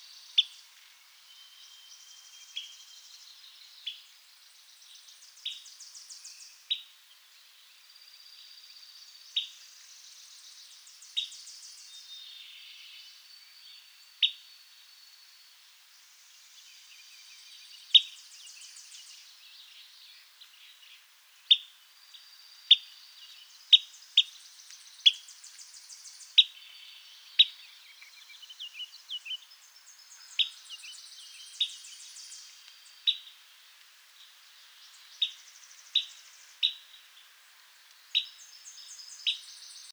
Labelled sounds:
Alder Flycatcher (Empidonax alnorum)